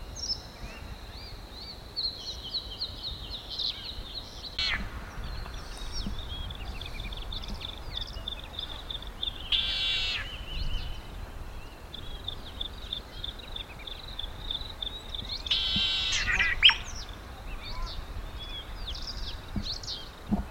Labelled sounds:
Crimson-breasted Shrike (Laniarius atrococcineus)
- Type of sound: call